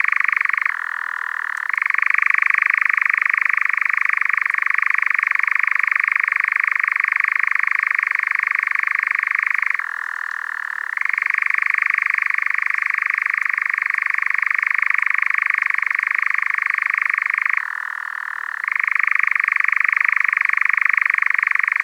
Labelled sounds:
European Nightjar (Caprimulgus europaeus)
- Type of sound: song